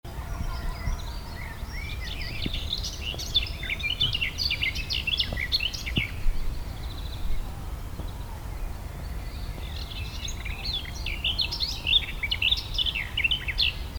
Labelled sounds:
Garden Warbler (Sylvia borin)
- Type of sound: song
- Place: Dillingen a.d. Donau (near Gundelfingen an der Donau), Schwaben, Bayern, Germany
- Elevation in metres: 440
- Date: 2021-07-10 20:53